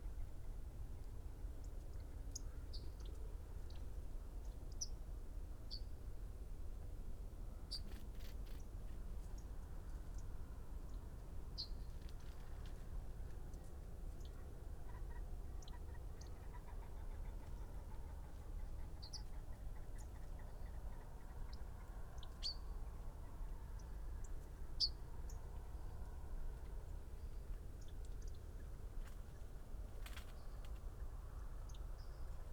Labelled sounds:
Yellowhammer (Emberiza citrinella)
- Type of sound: call, flight call
- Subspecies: citrinella
- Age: adult
- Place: Ryedale District, (near Helperthorpe), North Yorkshire, England, United Kingdom
- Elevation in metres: 90
- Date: 2019-11-19 07:38
- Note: Yellowhammer call ... parabolic ... not filtered ... background noise ... buzzard flying close by